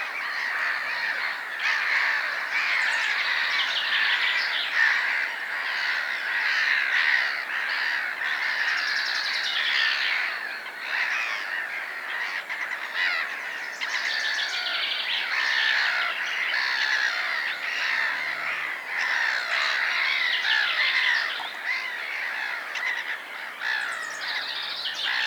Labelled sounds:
Black-headed Gull (Chroicocephalus ridibundus)
- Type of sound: call